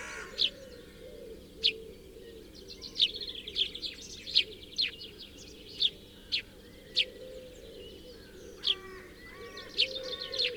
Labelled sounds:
Eurasian Tree Sparrow (Passer montanus)
- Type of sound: call